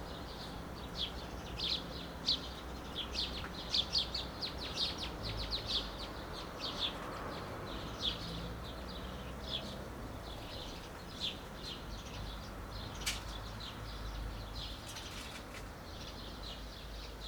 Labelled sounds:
House Sparrow (Passer domesticus)